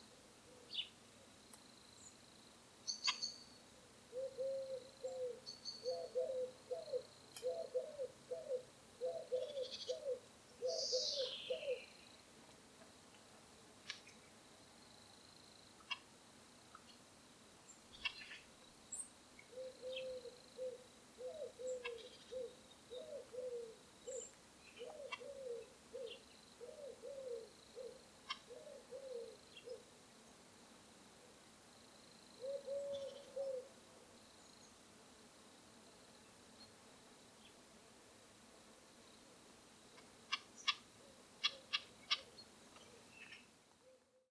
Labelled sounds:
Red-backed Shrike (Lanius collurio)
- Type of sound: call